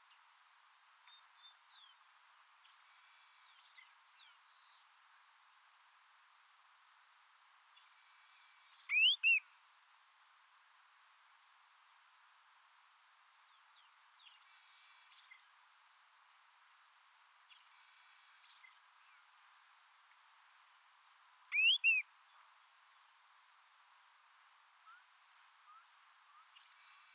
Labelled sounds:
Black-billed Shrike-Tyrant (Agriornis montanus)
- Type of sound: song